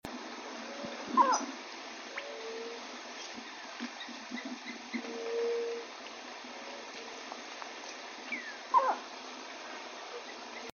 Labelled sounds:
Stripe-backed Bittern (Ixobrychus involucris)
- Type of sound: song
- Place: Projeto Formoso, BR-242, Formoso do Araguaia, Tocantins, Brazil
- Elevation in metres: 190
- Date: 2022-07-14 14:00